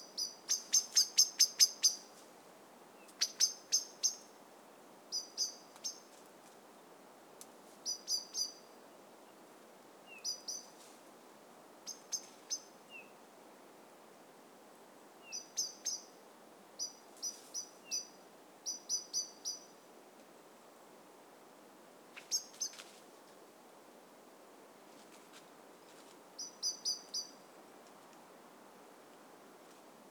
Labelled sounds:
Common Blackbird (Turdus merula)